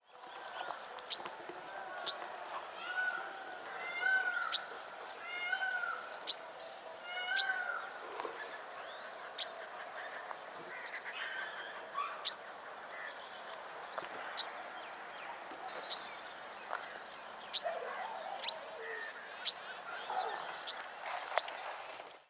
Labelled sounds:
Purple Sunbird (Cinnyris asiaticus)
- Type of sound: call, song
- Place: Coimbatore, Coimbatore, Tamil Nadu, India
- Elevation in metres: 550
- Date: 2018-02-20 17:00